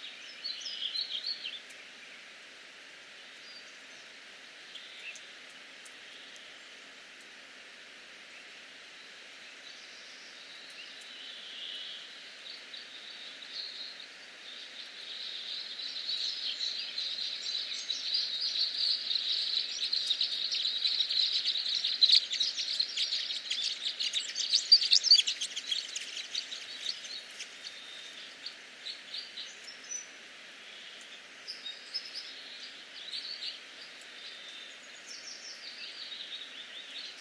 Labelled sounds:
Red Crossbill (Loxia curvirostra)